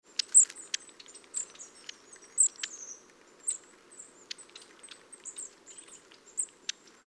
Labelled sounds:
Long-tailed Tit (Aegithalos caudatus)
- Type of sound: call, flight call
- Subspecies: caudatus
- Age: adult
- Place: Marcinkonių seniūnija (near Marcinkonys), Varėnos rajono savivaldybė, Alytaus apskritis, Lithuania
- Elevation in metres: 140
- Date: 2020-01-06 13:00